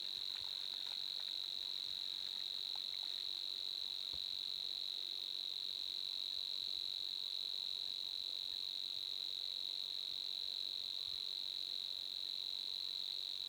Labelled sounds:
Savi's Warbler (Locustella luscinioides)
- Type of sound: song